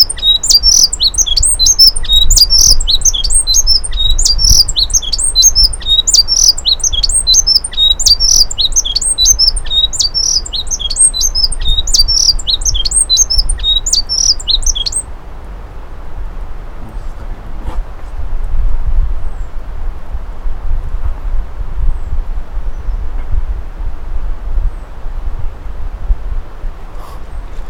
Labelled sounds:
Timberline Wren (Thryorchilus browni)
- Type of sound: song